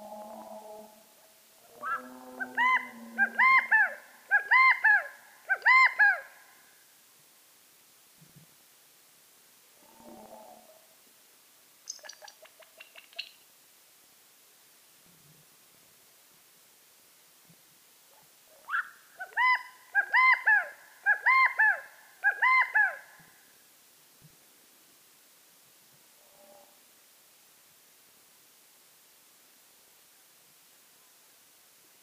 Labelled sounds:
California Quail (Callipepla californica)